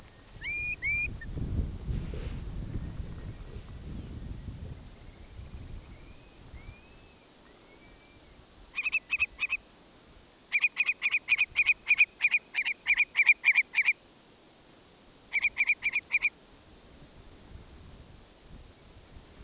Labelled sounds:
Long-billed Curlew (Numenius americanus)
- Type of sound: alarm call, call
- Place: Ethridge, Toole County, Montana, United States
- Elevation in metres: 1100
- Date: 2017-05-30 19:39